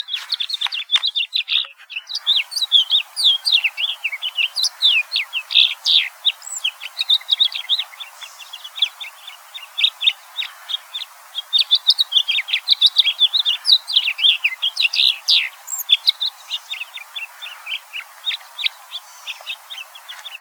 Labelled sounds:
House Finch (Haemorhous mexicanus)
- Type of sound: song
- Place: Tucson, Pima County, Arizona, United States
- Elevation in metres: 700
- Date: 2015-11-13 15:30